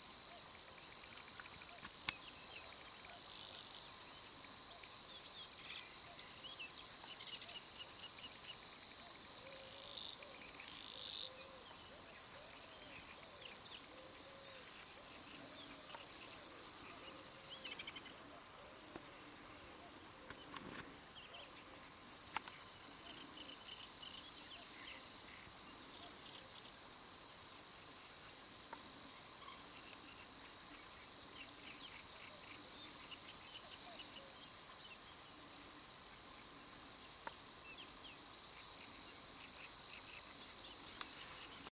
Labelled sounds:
Savi's Warbler (Locustella luscinioides)
- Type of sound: song